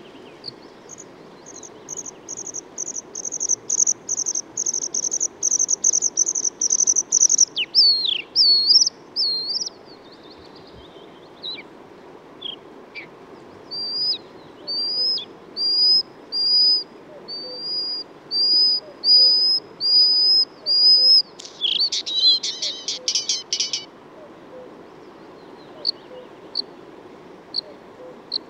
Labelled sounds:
Bluethroat (Luscinia svecica)
- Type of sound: song